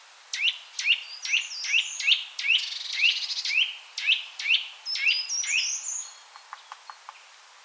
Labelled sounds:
Eurasian Nuthatch (Sitta europaea)
- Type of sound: call, drumming
- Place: Hoog Soeren, Apeldoorn, Gelderland, Netherlands
- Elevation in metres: 100
- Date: 2019-02-15 09:30
- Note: In oud Eikenhakhout